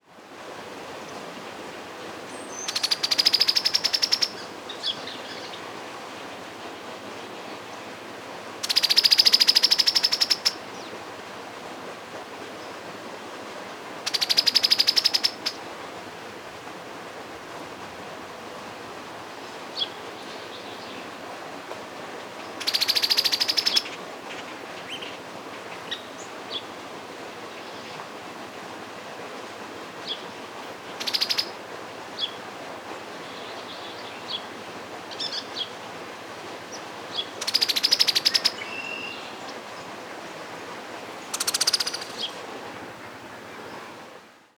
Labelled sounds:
Brown-headed Cowbird (Molothrus ater)
- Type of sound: call
- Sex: female
- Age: adult
- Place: Post Rd Park, Marathon, Brewster County, Texas, United States
- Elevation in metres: 1200
- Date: 2022-05-15 12:35
- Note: Calls from a female Brown-headed Cowbird